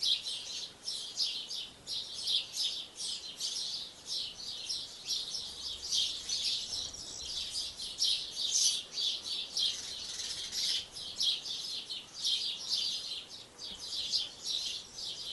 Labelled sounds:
House Sparrow (Passer domesticus)